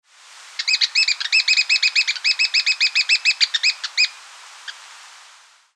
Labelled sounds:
Des Murs's Wiretail (Sylviorthorhynchus desmurii)
- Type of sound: song
- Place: PN Lanin, Neuquen, Argentina
- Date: 2002-01-24